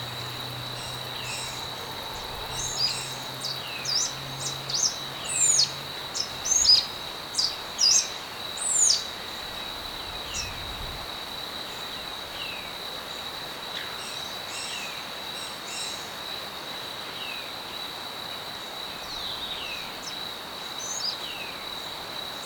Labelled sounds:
White-naped Brushfinch (Atlapetes albinucha)
- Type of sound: dawn song